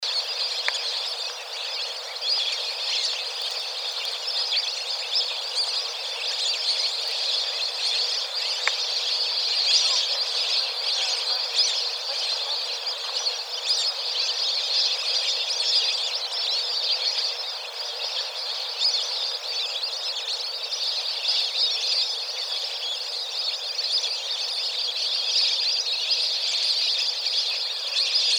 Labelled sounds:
Lesser Whistling Duck (Dendrocygna javanica)
- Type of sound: flight call
- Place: Ang Trapeang Thmaw, Cambodia
- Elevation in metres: 20
- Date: 2013-03-14 14:00
- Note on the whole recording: Large flock, more than 150 birds, with a few coming close towards the end of the track. [The correct English spelling for this site might be Ang Tropeang Thmor]